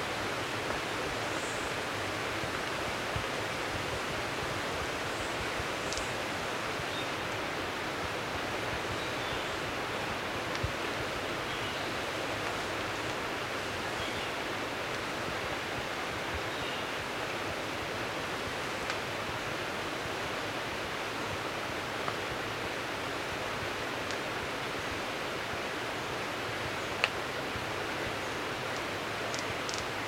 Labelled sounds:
Rufous-headed Pygmy Tyrant (Pseudotriccus ruficeps)
- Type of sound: call
- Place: Zamora-Chinchipe: Reserva Tapichalaca, near Q. Cristopher Parson, Ecuador
- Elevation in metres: 2000
- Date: 2004-02-09 06:15